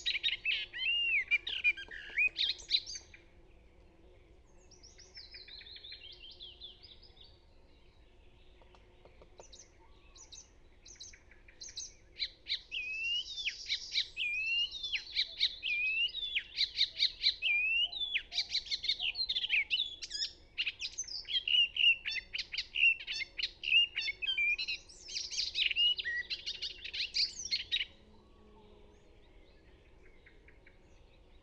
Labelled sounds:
Icterine Warbler (Hippolais icterina)